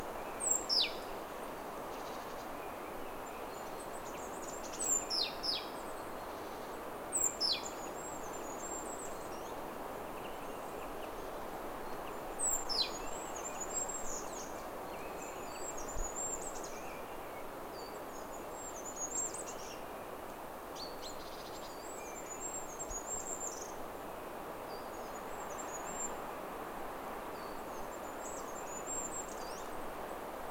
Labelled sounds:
Great Tit (Parus major)
- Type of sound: song
- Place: Dubrava, Brescki rajon, Brest Region, Belarus
- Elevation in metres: 160
- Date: 2022-03-26 09:54